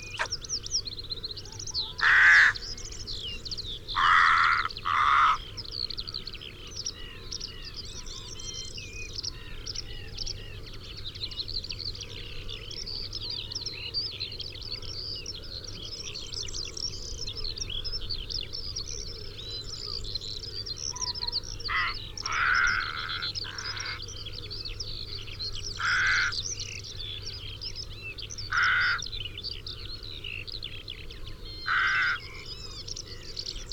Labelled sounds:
Rook (Corvus frugilegus)